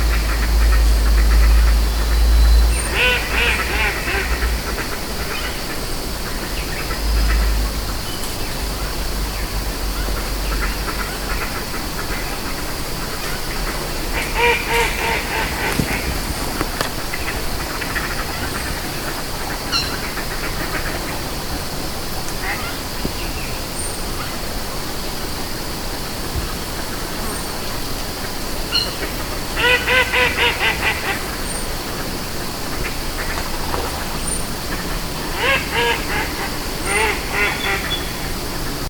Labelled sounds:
Pacific Black Duck (Anas superciliosa)
- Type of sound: call